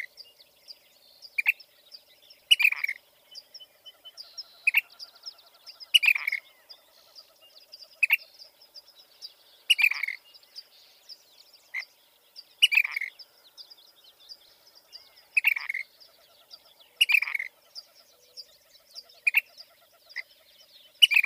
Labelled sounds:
Ash-throated Flycatcher (Myiarchus cinerascens)
- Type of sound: dawn song